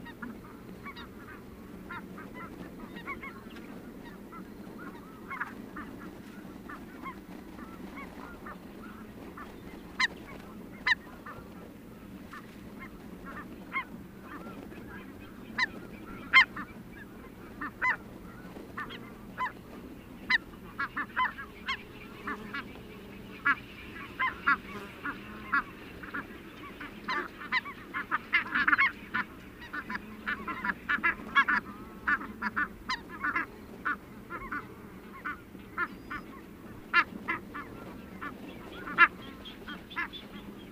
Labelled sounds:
Ross's Goose (Anser rossii)